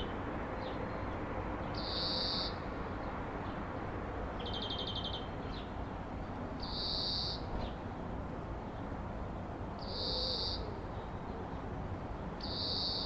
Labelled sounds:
European Greenfinch (Chloris chloris)
- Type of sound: song